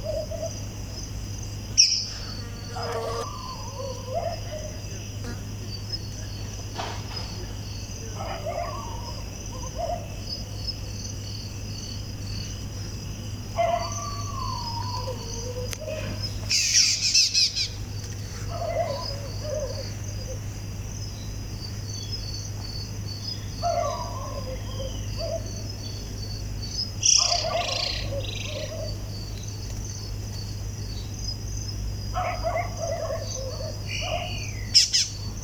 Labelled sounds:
Chestnut-bellied Starling (Lamprotornis pulcher)